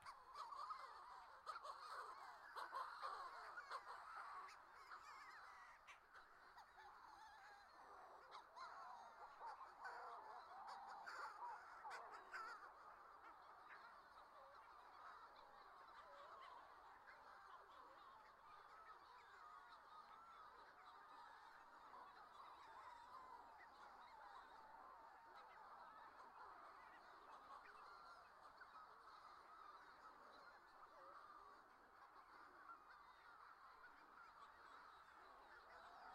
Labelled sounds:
Manx Shearwater (Puffinus puffinus)
- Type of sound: call